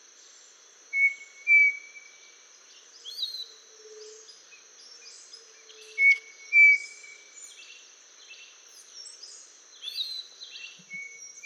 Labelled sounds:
Striped Cuckoo (Tapera naevia)
- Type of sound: song